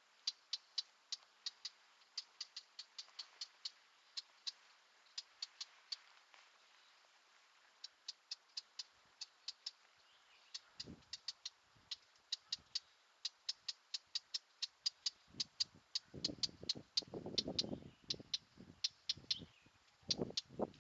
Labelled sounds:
Thick-billed Warbler (Arundinax aedon)
- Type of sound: call